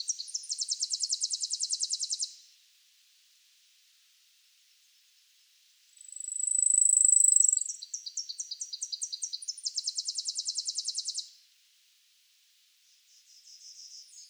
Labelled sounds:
Blackpoll Warbler (Setophaga striata)
- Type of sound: song